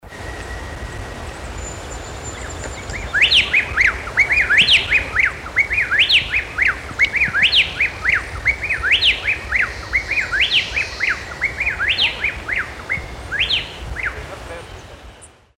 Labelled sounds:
Plain-tailed Wren (Pheugopedius euophrys)
- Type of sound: song
- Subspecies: euophrys
- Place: Pichincha: sw-slope of Volcán Corazon, Ecuador
- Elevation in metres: 3300
- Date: 1995-01-21